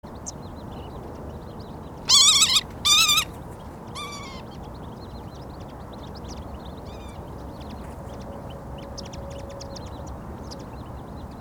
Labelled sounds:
Northern Lapwing (Vanellus vanellus)
- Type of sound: alarm call
- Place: Cheboksarskiy Rayon, Chuvashia, Russian Federation
- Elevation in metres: 80
- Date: 2019-08-13 07:30